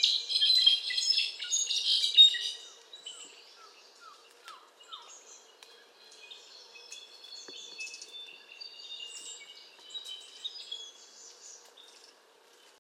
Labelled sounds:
Brown-backed Solitaire (Myadestes occidentalis)
- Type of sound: song